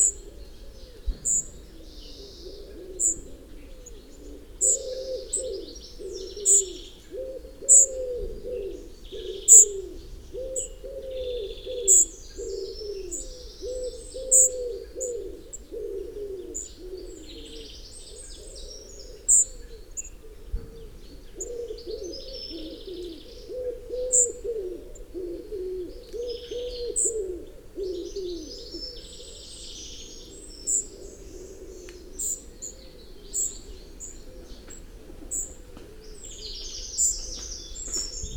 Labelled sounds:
Spotted Flycatcher (Muscicapa striata)
- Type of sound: call